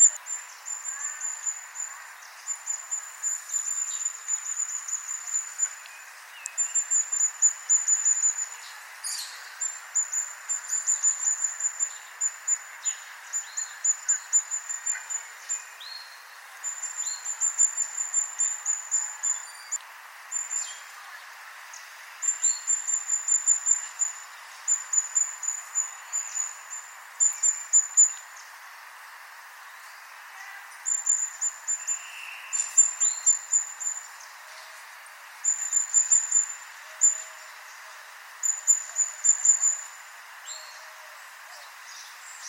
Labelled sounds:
Common Firecrest (Regulus ignicapilla)
- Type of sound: call